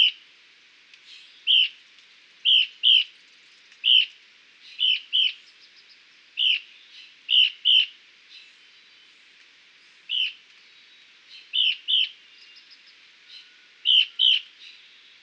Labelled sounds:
Parker's Antbird (Cercomacroides parkeri)
- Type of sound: alarm call